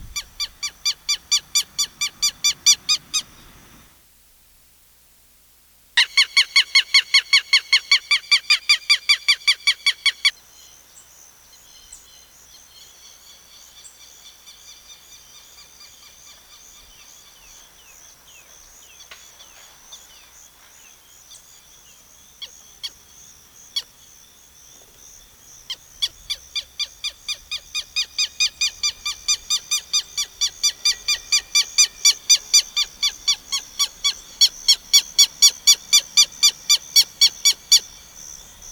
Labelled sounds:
Southern Lapwing (Vanellus chilensis)
- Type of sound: alarm call